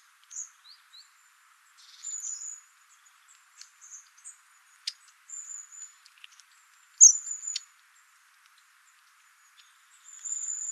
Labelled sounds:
Long-tailed Tit (Aegithalos caudatus)